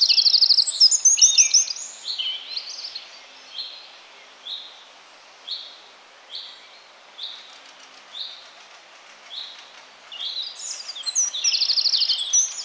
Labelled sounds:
Eurasian Wren (Troglodytes troglodytes)
- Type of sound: song